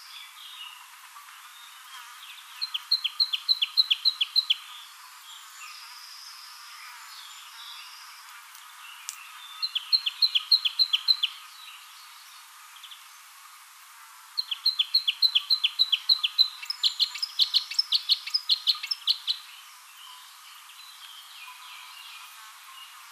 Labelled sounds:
Red Crossbill (Loxia curvirostra)
- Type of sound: song